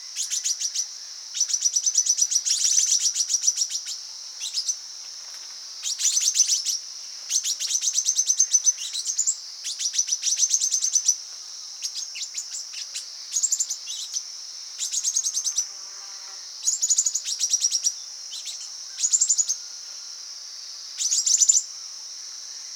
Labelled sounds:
Crimson Sunbird (Aethopyga siparaja)